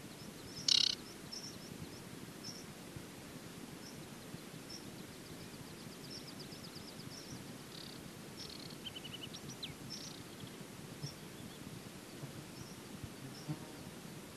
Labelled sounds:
Aquatic Warbler (Acrocephalus paludicola)
- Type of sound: song